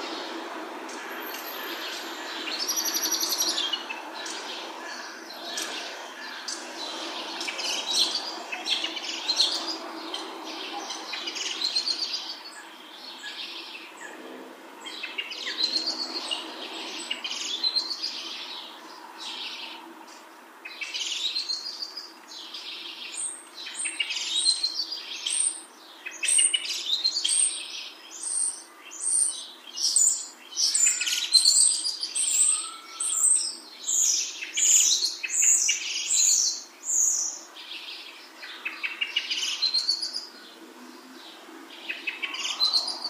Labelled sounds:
Common Blackbird (Turdus merula)
- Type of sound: call